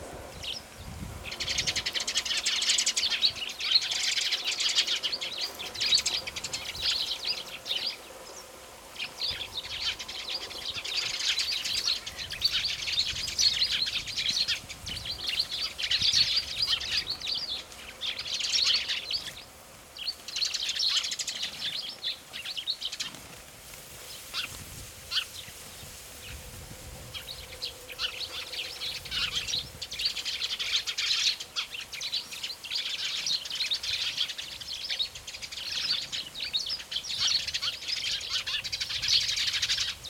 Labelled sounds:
Eurasian Tree Sparrow (Passer montanus)
- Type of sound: call
- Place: Gmina Rydzyna (near Kłoda), leszczyński, Wielkopolskie, Poland
- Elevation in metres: 80
- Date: 2021-11-06 16:41
- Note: Small gravel pit. Birds (at least 10) on roosting in small reed bed. Recorder Zoom H5 + Sennheiser MKE 600